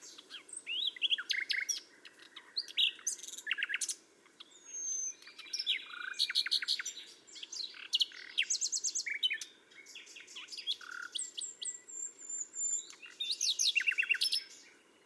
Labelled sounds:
Common Nightingale (Luscinia megarhynchos)
- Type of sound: song